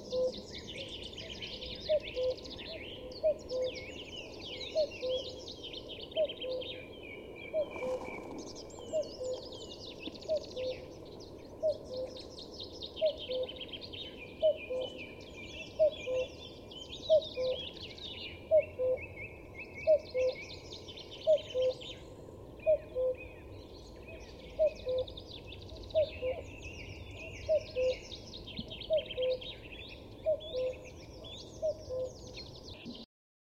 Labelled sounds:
Common Cuckoo (Cuculus canorus)
- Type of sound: song